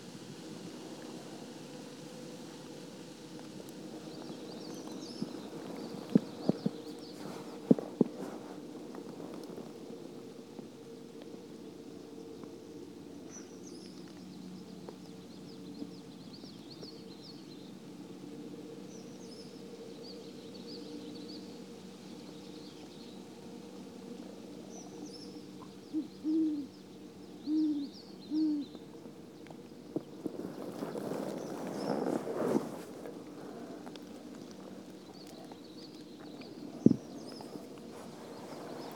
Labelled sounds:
Great Horned Owl (Bubo virginianus)
- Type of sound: song